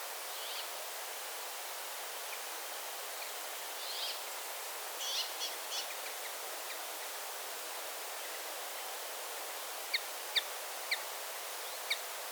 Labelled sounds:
Brambling (Fringilla montifringilla)
- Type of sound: call
- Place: Baikal Ringing Station, Tankhoy, Irkutsk, Russian Federation
- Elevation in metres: 440
- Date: 2018-05-15 08:19
- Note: Volume increase and high pass filter used. Birds on migration - flyby